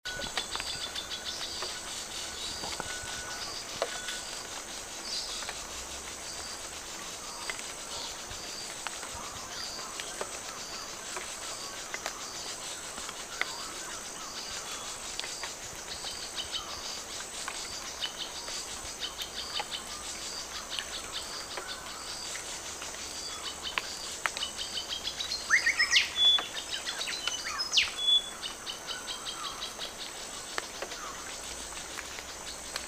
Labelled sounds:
White-bellied Thicket Fantail (Rhipidura leucothorax)
- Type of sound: response to playback
- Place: km 120 on road from Tabubil to Kiunga, Papua New Guinea
- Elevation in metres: 450
- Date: 2009-07-13 11:00